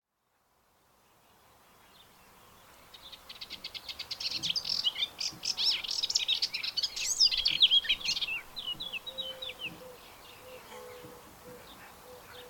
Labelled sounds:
Melodious Warbler (Hippolais polyglotta)
- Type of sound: song
- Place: Sant'Egidio alla Vibrata, TE, Italy
- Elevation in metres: 240
- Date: 2022-05-12 09:00